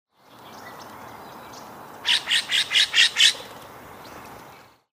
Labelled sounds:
California Scrub Jay (Aphelocoma californica)
- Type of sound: flight call
- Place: Navajo Canyon Open Space Preserve, San Diego, San Diego County, California, United States
- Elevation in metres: 60
- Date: 2017-01-08 07:48